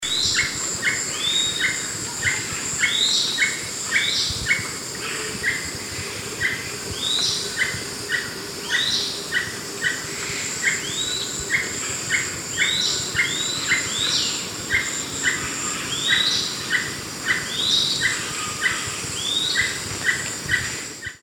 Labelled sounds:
Rusty-belted Tapaculo (Liosceles thoracicus)
- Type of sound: call
- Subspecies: erithacus
- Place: Sucumbíos: 'La Selva Jungle Lodge', n bank Río Napo, Ecuador
- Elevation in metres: 230
- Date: 1992-09-11 10:00